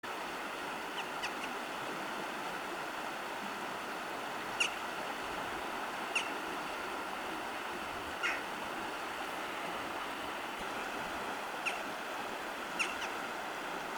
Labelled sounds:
Western Jackdaw (Coloeus monedula)
- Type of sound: flight call
- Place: Zhanakorgan District, Kyzylorda Province, Kazakhstan
- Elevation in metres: 240
- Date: 2014-05-02 14:00